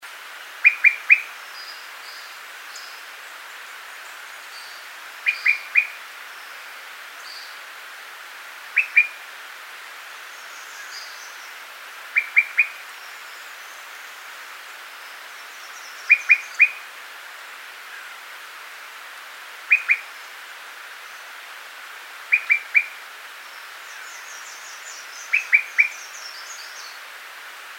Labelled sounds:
Whiskered Wren (Pheugopedius mystacalis)
- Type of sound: call
- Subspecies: mystacalis
- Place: Tandayapa Valley, Pichincha, Ecuador
- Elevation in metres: 1700
- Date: 2001-01-15 09:00